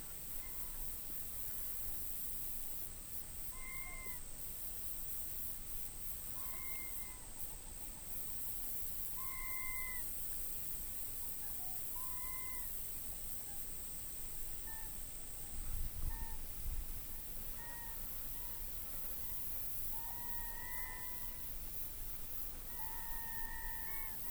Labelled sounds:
Great Grebe (Podiceps major)
- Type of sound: song